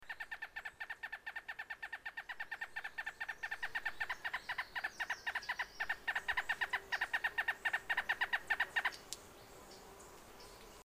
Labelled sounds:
Ash-colored Tapaculo (Myornis senilis)
- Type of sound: call
- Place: Rio Blanco, Colombia